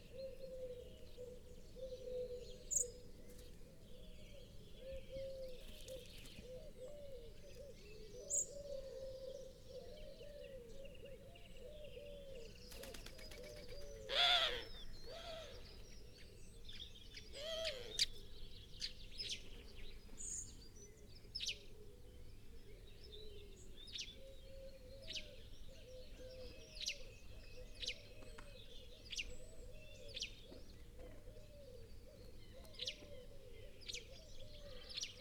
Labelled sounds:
Eurasian Collared Dove (Streptopelia decaocto)